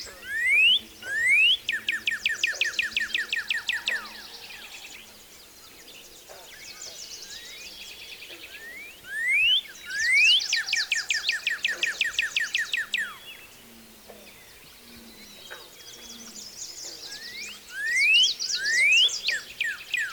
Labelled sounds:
Northern Cardinal (Cardinalis cardinalis)
- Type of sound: song